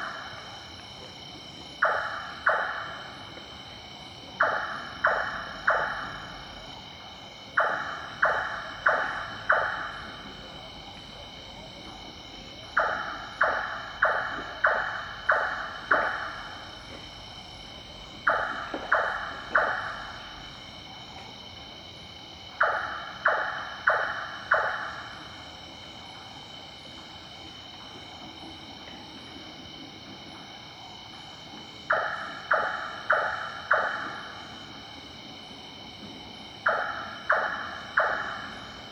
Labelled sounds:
Large-tailed Nightjar (Caprimulgus macrurus)
- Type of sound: song